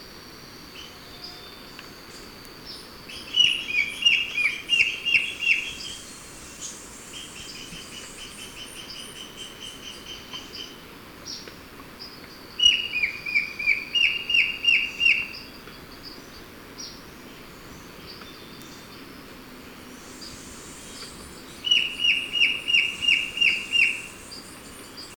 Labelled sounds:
Zeledon's Antbird (Percnostola zeledoni)
- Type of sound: song